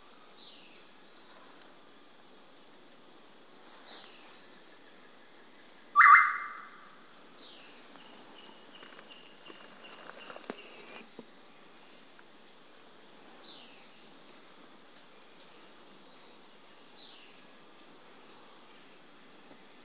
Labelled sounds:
Black-capped Tinamou (Crypturellus atrocapillus)
- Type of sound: song